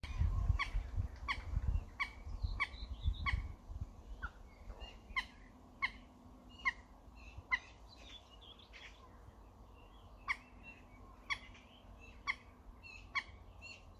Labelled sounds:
Common Moorhen (Gallinula chloropus)
- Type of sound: call
- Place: Uppsala Ekebydalen, östra dammen, Sweden
- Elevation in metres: 20
- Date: 2023-06-17 11:30